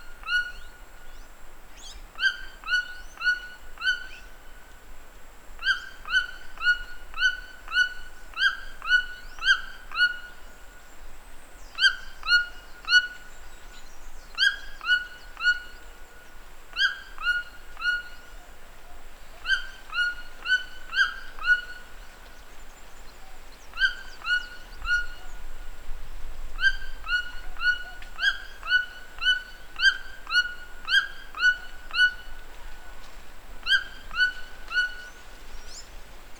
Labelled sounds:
White-throated Toucan (Ramphastos tucanus)
- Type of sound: song